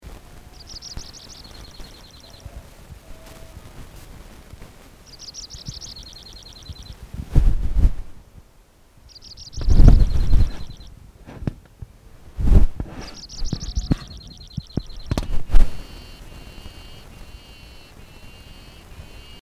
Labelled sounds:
Ochre-breasted Pipit (Anthus nattereri)
- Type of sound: song
- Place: Santana do Garambéu, Minas Gerais, Brazil
- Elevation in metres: 1050
- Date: 2013-09-02 07:06
- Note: Flight song